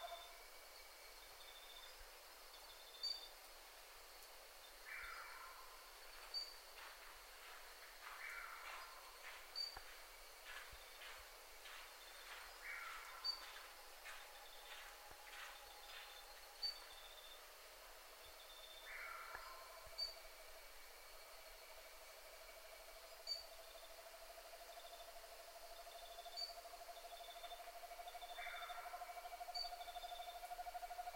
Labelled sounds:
Black-capped Screech Owl (Megascops atricapilla)
- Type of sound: song